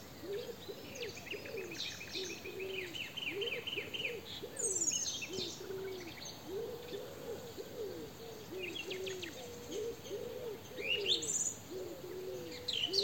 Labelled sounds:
Song Thrush (Turdus philomelos)
- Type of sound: song